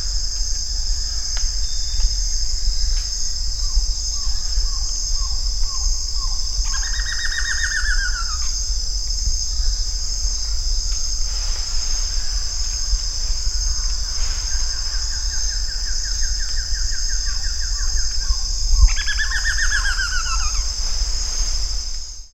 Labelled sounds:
Amazonian Barred Woodcreeper (Dendrocolaptes certhia)
- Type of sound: song